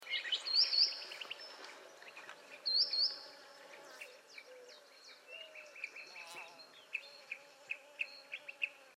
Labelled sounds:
Solitary Sandpiper (Tringa solitaria)
- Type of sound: flight call
- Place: Arroyo Uvalama, Álamos, Sonora, Mexico
- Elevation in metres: 400
- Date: 2019-07-27 07:32
- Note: flying high overhead toward the SE along the valley; uncommon migrant